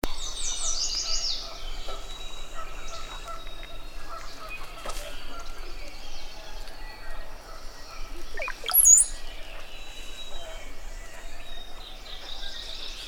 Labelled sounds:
Brown-headed Cowbird (Molothrus ater)
- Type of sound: song
- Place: 3 km south of Fishing Lake, SK, Canada
- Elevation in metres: 3
- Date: 2013-05-19 08:35